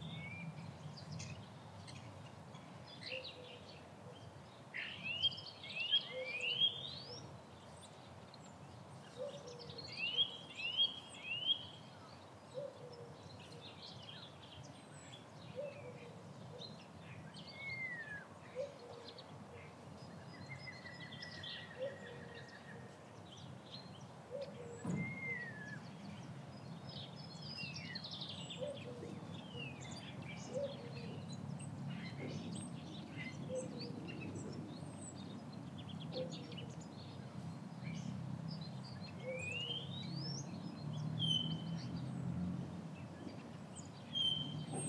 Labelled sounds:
Common Starling (Sturnus vulgaris)